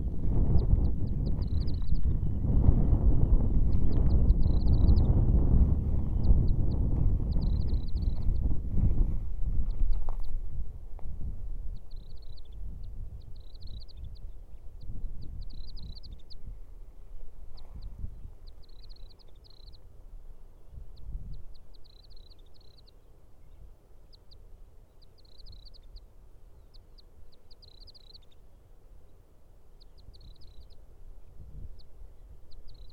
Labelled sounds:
Buff-winged Cinclodes (Cinclodes fuscus)
- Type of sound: song